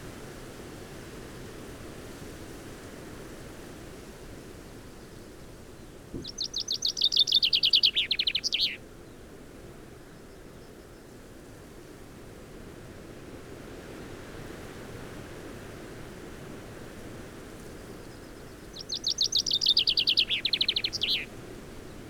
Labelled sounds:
Common Chaffinch (Fringilla coelebs)
- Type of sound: song